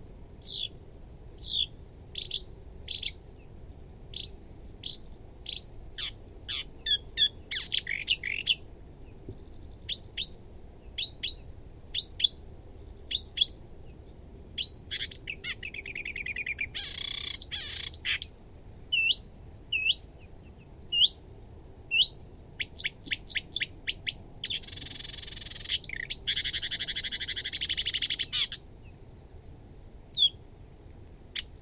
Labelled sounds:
Marsh Warbler (Acrocephalus palustris)
- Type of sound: song